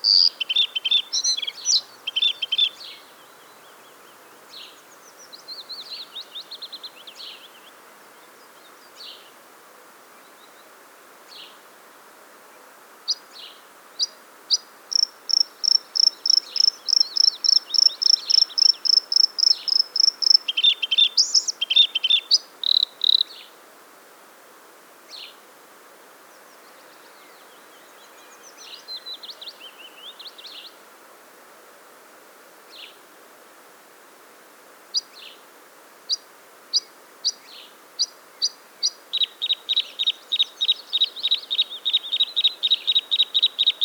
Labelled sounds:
Bluethroat (Luscinia svecica)
- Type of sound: song